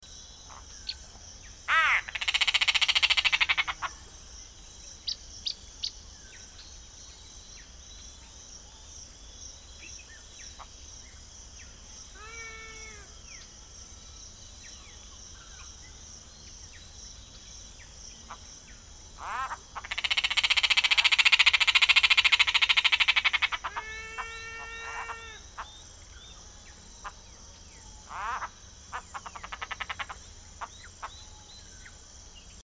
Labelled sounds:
Broad-billed Roller (Eurystomus glaucurus)
- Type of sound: call
- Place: Mwekera Forestry College, Kitwe, Copperbelt, Zambia
- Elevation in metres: 1200
- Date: 2023-11-19